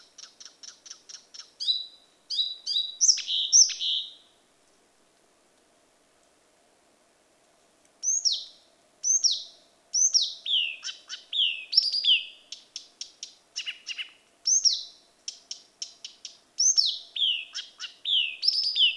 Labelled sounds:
Blyth's Reed Warbler (Acrocephalus dumetorum)